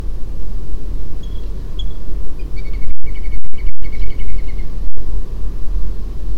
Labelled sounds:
Little Grebe (Tachybaptus ruficollis)
- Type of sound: nocturnal flight call
- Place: Rosslare Harbour, Wexford, County Wexford, Ireland
- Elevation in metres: 20
- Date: 2022-05-28 04:30